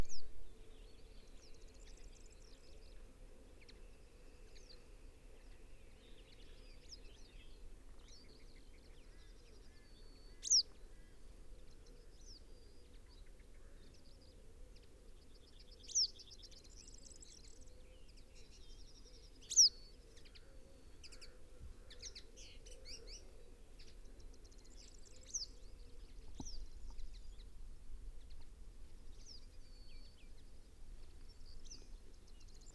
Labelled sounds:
Western Yellow Wagtail (Motacilla flava)
- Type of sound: call, flight call
- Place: Ryedale District (near Helperthorpe), North Yorkshire, England, United Kingdom
- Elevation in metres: 90
- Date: 2017-07-23 06:40